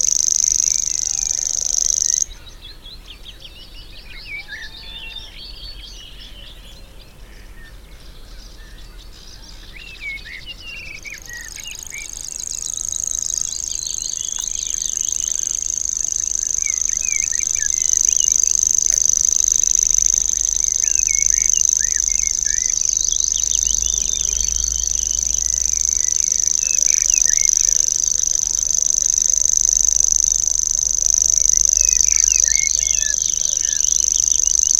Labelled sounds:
Common Grasshopper Warbler (Locustella naevia)
- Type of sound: song